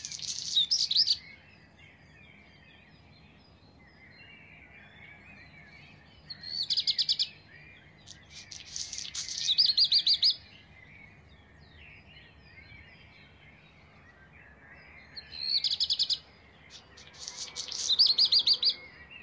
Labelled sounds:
Black Redstart (Phoenicurus ochruros)
- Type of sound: song